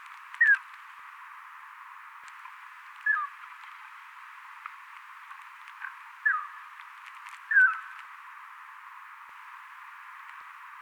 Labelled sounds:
Golden Eagle (Aquila chrysaetos)
- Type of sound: begging call, call
- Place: Kvaløya, Tromsø, Troms, Norway
- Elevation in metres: 100
- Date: 2017-03-24 05:30
- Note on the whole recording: Sounds from nesting area